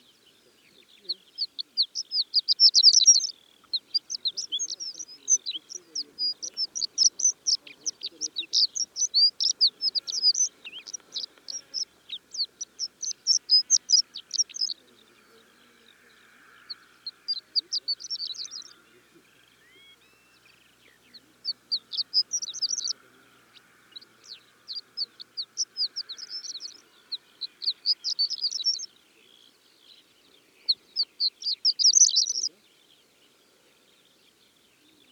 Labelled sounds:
Horned Lark (Eremophila alpestris)
- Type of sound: song
- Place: Torma Lake, Buryatia, Russian Federation
- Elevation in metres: 550
- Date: 2019-06-24 10:30